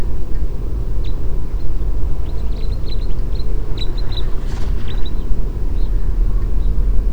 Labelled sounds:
Red Crossbill (Loxia curvirostra)
- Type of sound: flight call
- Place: Minnertsga, Waadhoeke, Friesland, Netherlands
- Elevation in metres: 0
- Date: 2023-09-25 08:30
- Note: Hi birders, No idea yet.. Thanks for helping!